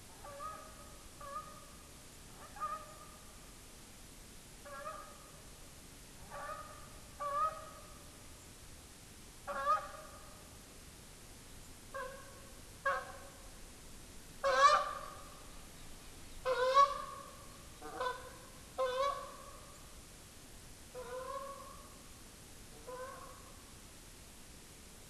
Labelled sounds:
Canada Goose (Branta canadensis)
- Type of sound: flight call
- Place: Masset Inlet, Haida Gwaii, British Columbia, Canada
- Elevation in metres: 60
- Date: 2013-04-15 05:30
- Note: No modifications. Wingbeats apparent, appears to be flying over